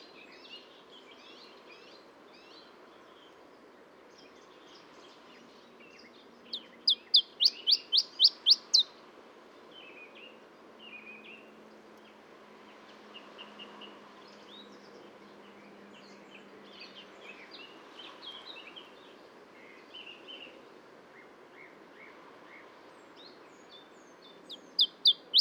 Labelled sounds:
Iberian Chiffchaff (Phylloscopus ibericus)
- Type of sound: song